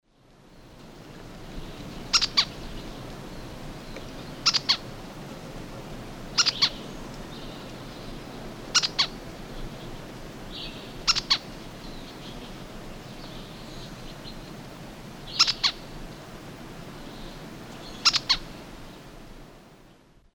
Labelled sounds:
Grey-and-white Tyrannulet (Pseudelaenia leucospodia)
- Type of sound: song
- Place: Manabí: Isla de La Plata, Ecuador
- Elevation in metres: 150